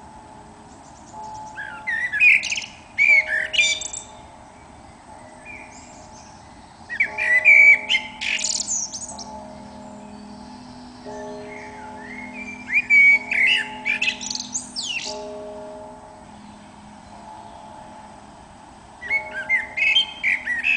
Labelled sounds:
Common Blackbird (Turdus merula)
- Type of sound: song